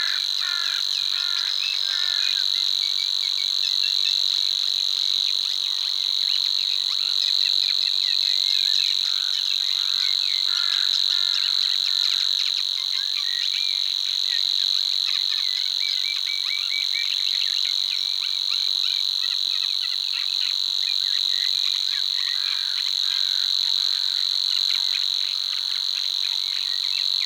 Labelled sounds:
Savi's Warbler (Locustella luscinioides)
- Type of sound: song